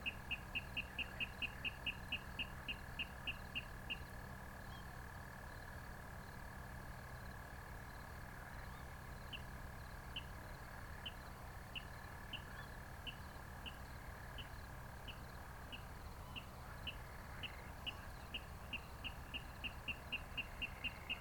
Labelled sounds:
Water Rail (Rallus aquaticus)
- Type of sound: song